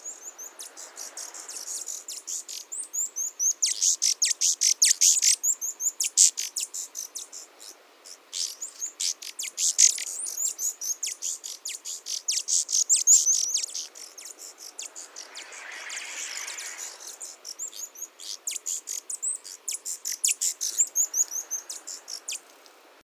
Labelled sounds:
Coppery Metaltail (Metallura theresiae)
- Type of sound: call